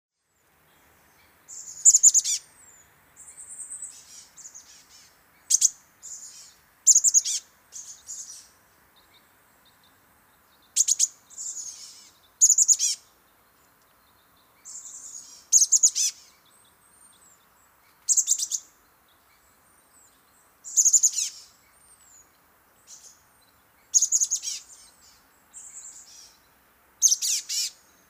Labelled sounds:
Chestnut-backed Chickadee (Poecile rufescens)
- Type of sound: call
- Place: Patrick Point State Park, Humboldt County, California, United States
- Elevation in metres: 100
- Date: 2017-01-28 10:24